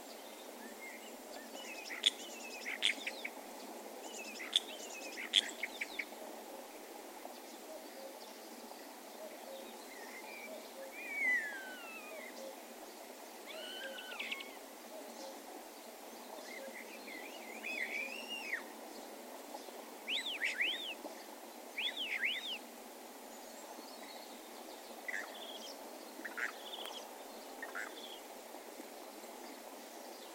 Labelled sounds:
Common Starling (Sturnus vulgaris)